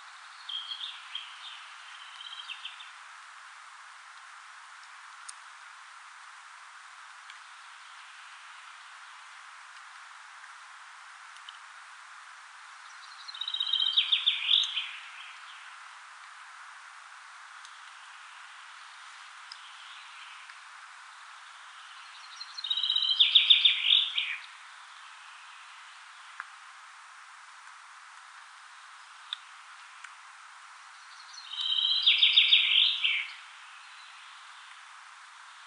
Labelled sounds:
Common Chaffinch (Fringilla coelebs)
- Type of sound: song